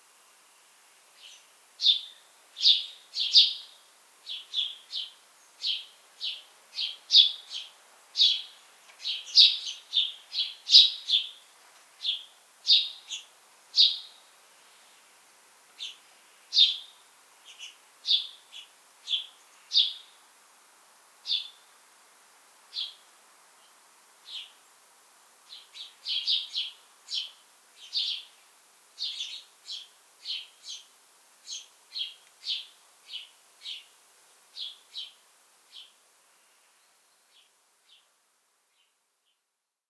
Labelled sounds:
House Sparrow (Passer domesticus)
- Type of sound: song